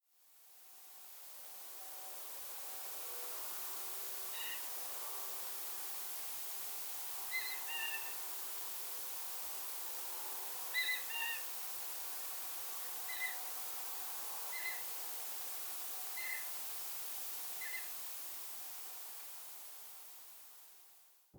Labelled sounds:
Eurasian Coot (Fulica atra)
- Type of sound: flight call, nocturnal flight call
- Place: Arnhem, Arnhem, Gelderland, Netherlands
- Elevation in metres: 10
- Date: 2019-03-28 02:54